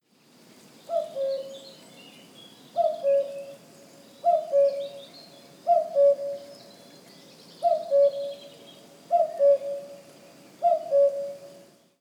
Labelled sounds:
Common Cuckoo (Cuculus canorus)
- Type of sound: song
- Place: Causses du Quercy Natural Regional Park (near Caniac-du-Causse), Lot, Occitanie, France
- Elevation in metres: 340
- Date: 2021-04-18 10:35
- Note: High-pass filtered (250Hz, 6dB). d100 + em272 clippy stereo